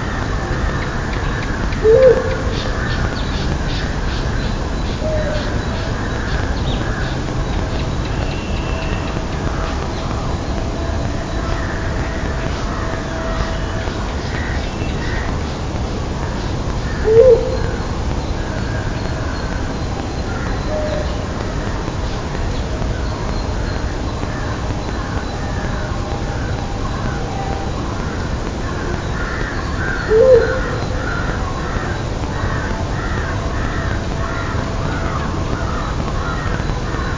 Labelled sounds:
Mottled Wood Owl (Strix ocellata)
- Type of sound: call